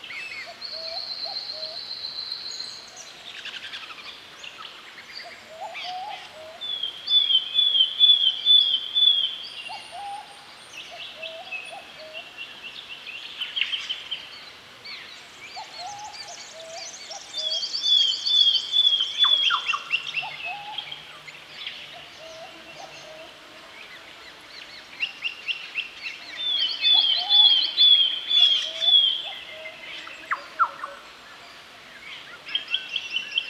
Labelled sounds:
Leaden Flycatcher (Myiagra rubecula)
- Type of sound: song
- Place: Coen River, Oyala Thumotang National Park, Queensland, Australia
- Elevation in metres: 80
- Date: 2018-08-31 07:30